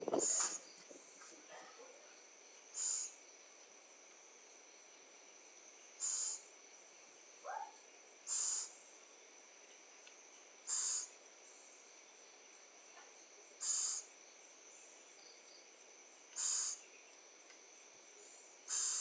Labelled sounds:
Sunda Scops Owl (Otus lempiji)
- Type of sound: alarm call, begging call, call
- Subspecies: lempiji
- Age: adult, juvenile
- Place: Kecamatan Pakem, Kabupaten Sleman, Daerah Istimewa Yogyakarta, Indonesia
- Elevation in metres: 460
- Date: 2022-10-25 22:00
- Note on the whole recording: One or two juvenile (the main thigh pitch call, possibly also the alarm/begging call starting at 0:38 ) with parents (at 0:07 ), and captive hybrid eurasian collared dove in the background starting at 0:39 (but can also be parent). High pass filter at 400 hz 24dB, no other editing